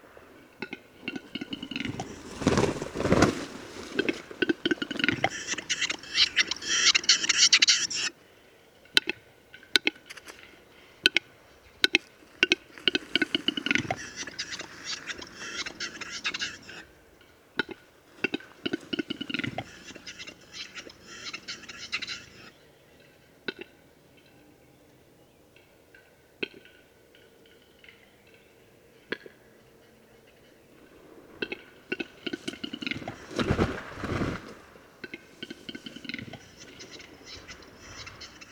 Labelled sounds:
Western Capercaillie (Tetrao urogallus)
- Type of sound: song